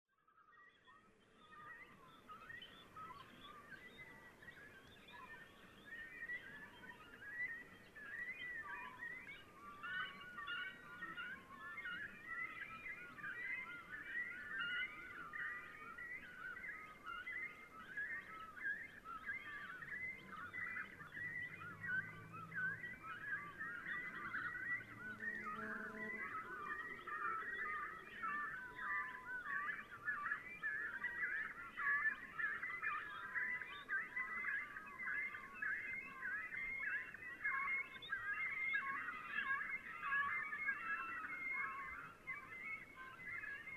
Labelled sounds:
Great Cormorant (Phalacrocorax carbo)
- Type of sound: call
- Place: Serwy, Podlaskie Voivodeship, Poland
- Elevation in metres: 130
- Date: 2016-05-23 22:30